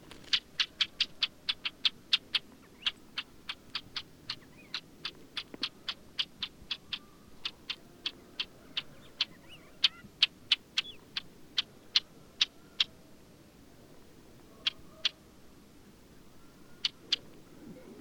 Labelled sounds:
Isabelline Wheatear (Oenanthe isabellina)
- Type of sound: call
- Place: Kyzyltan Lake, Kazakhstan
- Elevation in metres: 644
- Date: 2011-04-04 12:00